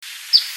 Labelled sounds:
Black Phoebe (Sayornis nigricans)
- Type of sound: call
- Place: William Finley NWR Headquarters, Benton County, Oregon, United States
- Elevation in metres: 100
- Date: 2018-12-30 11:10